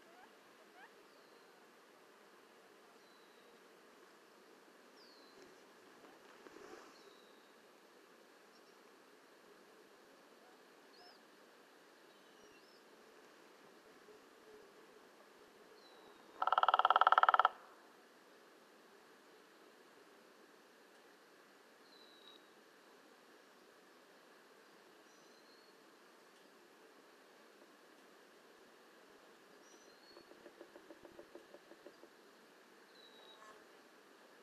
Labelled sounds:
Nuttall's Woodpecker (Dryobates nuttallii)